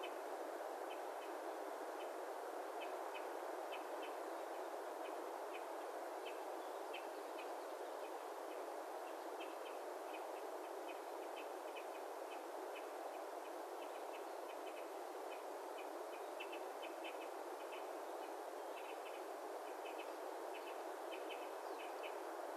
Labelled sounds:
Red Crossbill (Loxia curvirostra)
- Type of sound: call